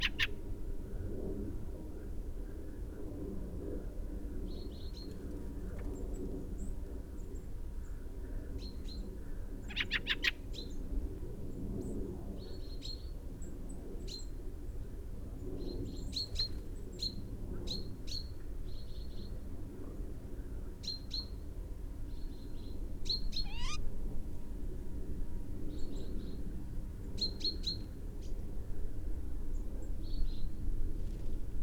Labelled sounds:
Fieldfare (Turdus pilaris)
- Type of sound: call
- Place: Ryedale District (near Helperthorpe), North Yorkshire, England, United Kingdom
- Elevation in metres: 80
- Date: 2018-02-05 07:52